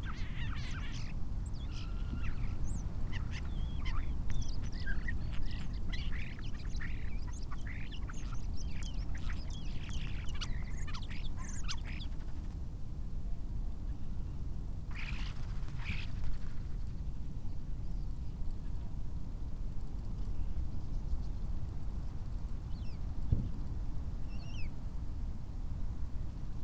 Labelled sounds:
Common Starling (Sturnus vulgaris)